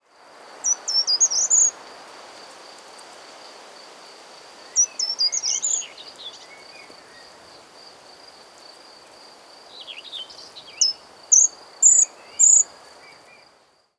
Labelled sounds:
Short-toed Treecreeper (Certhia brachydactyla)
- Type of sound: song
- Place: Albaret-le-Comtal, Lozère, Languedoc-Roussillon Midi-Pyrénées, France
- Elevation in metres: 1100
- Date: 2016-06-26 18:40